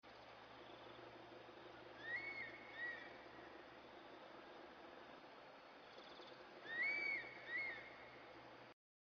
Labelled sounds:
Crested Serpent Eagle (Spilornis cheela)
- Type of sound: call
- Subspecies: melanotis
- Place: Melghat Tiger Reserve, Maharashtra, India
- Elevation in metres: 650
- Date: 2014-12-10 06:30